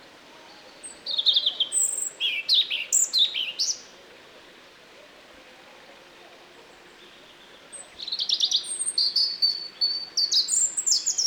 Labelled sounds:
European Robin (Erithacus rubecula)
- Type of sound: song